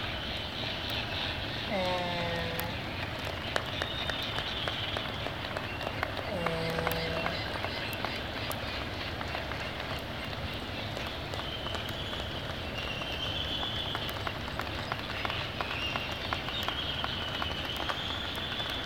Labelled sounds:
Laysan Albatross (Phoebastria immutabilis)